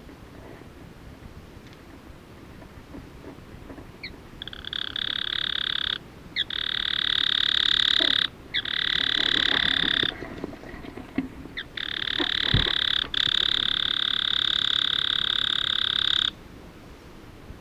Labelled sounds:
Paramo Tapaculo (Scytalopus opacus)
- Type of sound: song